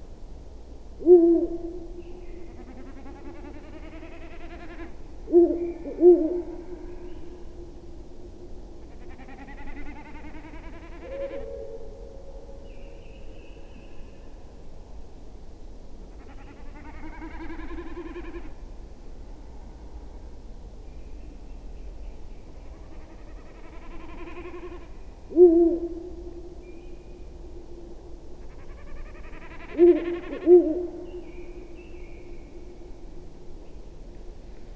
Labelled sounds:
Ural Owl (Strix uralensis)
- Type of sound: song